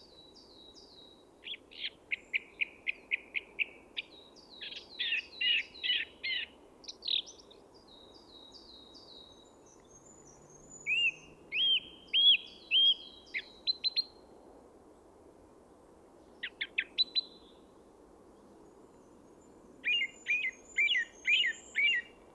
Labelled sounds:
Song Thrush (Turdus philomelos)
- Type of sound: song